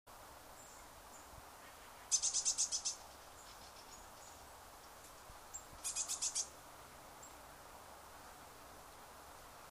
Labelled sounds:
Eurasian Blue Tit (Cyanistes caeruleus)
- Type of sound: call
- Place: parque del alamillo, sevilla, andalucía, Spain
- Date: 2015-11-22